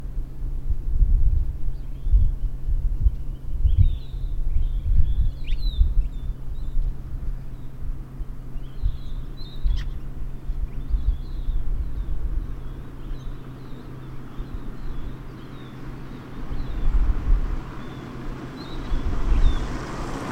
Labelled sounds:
Pine Grosbeak (Pinicola enucleator)
- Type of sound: call, flight call
- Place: Halmstad, Halmstad Municipality, Hallands län, Sweden
- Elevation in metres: 50
- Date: 2019-12-19 10:00